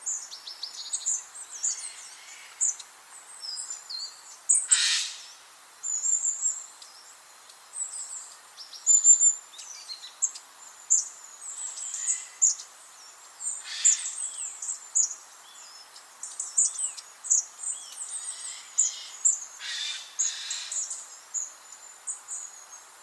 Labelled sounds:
Long-tailed Tit (Aegithalos caudatus)
- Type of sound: flight call